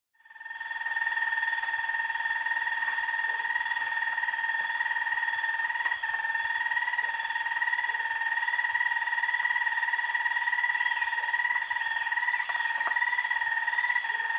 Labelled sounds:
Tatama Tapaculo (Scytalopus alvarezlopezi)
- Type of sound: song
- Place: PN Tatamá, Montezuma trail near Pueblo Rico, Risaralda, Colombia
- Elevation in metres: 1600
- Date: 2010-01-01 09:30